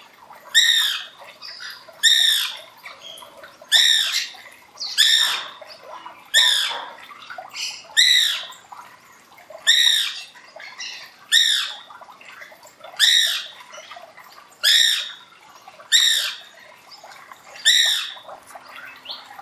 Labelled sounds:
White Woodpecker (Melanerpes candidus)
- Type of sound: alarm call